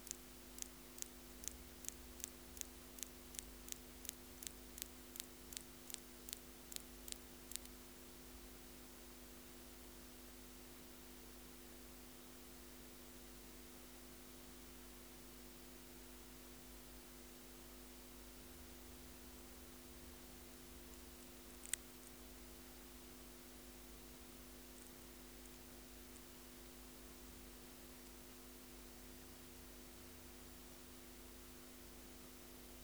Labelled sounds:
Elegant Bright Bush-cricket (Poecilimon elegans)
- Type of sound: calling song